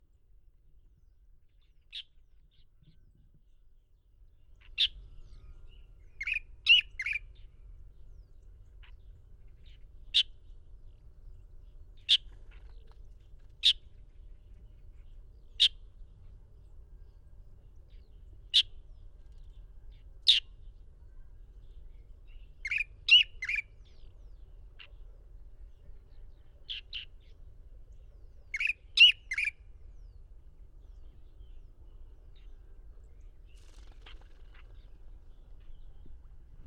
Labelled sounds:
Light-vented Bulbul (Pycnonotus sinensis)
- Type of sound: alarm call, song
- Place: Tangshan Shi, Hebei Sheng, China
- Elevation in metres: 0
- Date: 2018-10-12 07:00